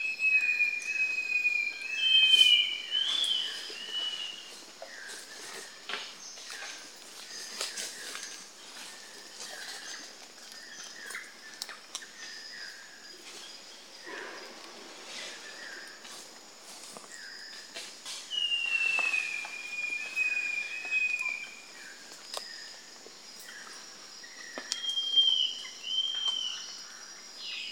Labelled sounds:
Pale-faced Bare-eye (Phlegopsis borbae)
- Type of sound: song
- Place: Igarapé Marmelo, Machadinho d'Oeste, Rondônia, Brazil
- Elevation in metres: 80
- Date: 2018-07-26 07:00
- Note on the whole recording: Same bird as in XC431862 (date for latter is currently incorrectly given as 24 July)